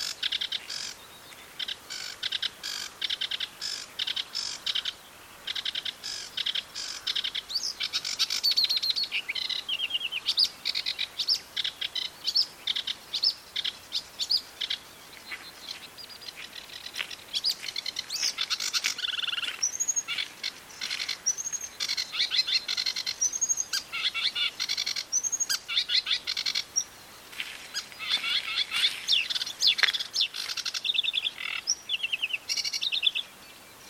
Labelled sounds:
Sedge Warbler (Acrocephalus schoenobaenus)
- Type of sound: song